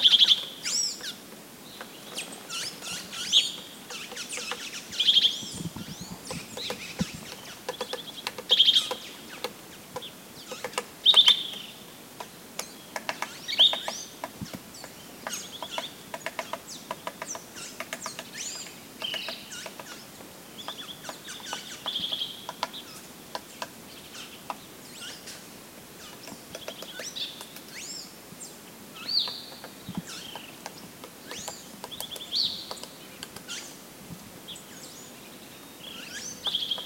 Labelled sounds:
Ecuadorian Piculet (Picumnus sclateri)
- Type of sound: drum